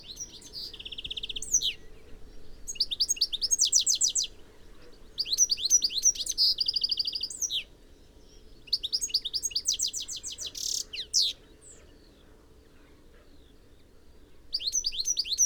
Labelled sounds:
European Goldfinch (Carduelis carduelis)
- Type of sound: call, flight call, song
- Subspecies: carduelis
- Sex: male
- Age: adult
- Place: Ryedale District, (near Helperthorpe), North Yorkshire, England, United Kingdom
- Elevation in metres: 80
- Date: 2020-06-30 07:33
- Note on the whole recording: Goldfinch song ... call ... dpa 4060s in parabolic to MixPre3 ... not edited ... background noise